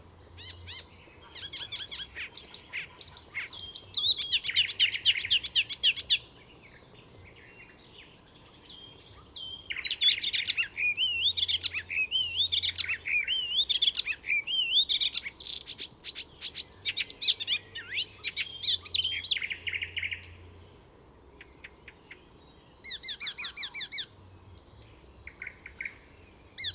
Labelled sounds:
Icterine Warbler (Hippolais icterina)
- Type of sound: song